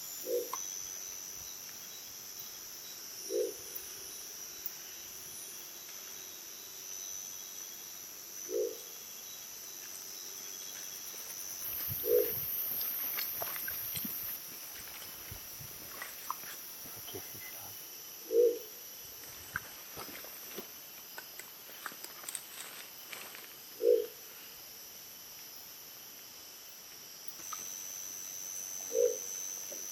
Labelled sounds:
Crested Owl (Lophostrix cristata)
- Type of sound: song
- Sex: male
- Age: adult
- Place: Sinop, Mato Grosso, Estrada Clotilde, Brazil
- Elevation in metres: 380
- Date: 2022-09-21 19:37
- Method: in the hand